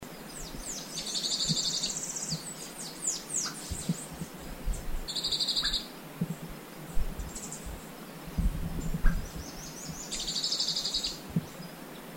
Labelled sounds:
Greenish Tyrannulet (Phyllomyias virescens)
- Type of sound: song
- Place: FLONA da Ipanema, Ipero, Brazil
- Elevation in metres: 550
- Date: 2011-05-19 11:00